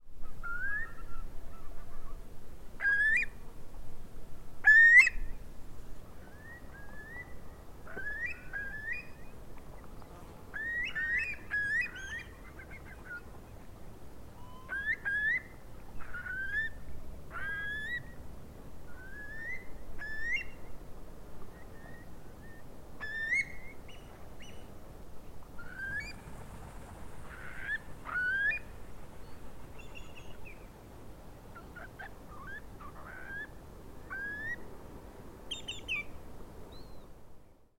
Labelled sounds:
Eurasian Curlew (Numenius arquata)
- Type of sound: call
- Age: adult
- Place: Inisbofin, Galway, County Galway, Ireland
- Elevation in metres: 10
- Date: 2021-08-26 08:00
- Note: Calls from a group of Curlews that were roosting in fields near a freshwater lake on Inishbofin, Co. Galway. The clip features some of the flock preparing to fly off and resume feeding. The featured call is almost onomatopoeic - 'cur-lew' - and can be delivered once or repeated. One example of repetition is at 0:14. Sometimes the note rises sharply at the end and imparts a sense of unease that is not conveyed when the same note is less inflected. You can hear this difference in panicky versus relaxed (or shrill versus mellow) if you compare the call at 0:04 with the same note at 0:00. Other species audible are OYSTERCATCHER (best at 0:23), LAPWING (one note at 0:14) and GREENSHANK (0:30 and 0:35)